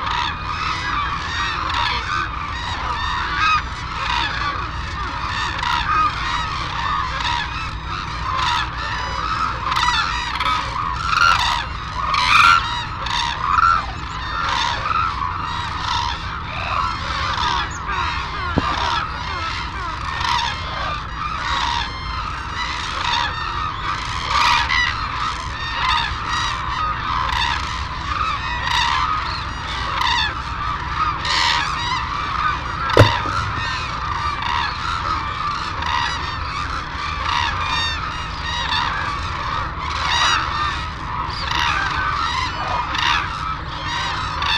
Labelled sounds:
Hooded Crane (Grus monacha)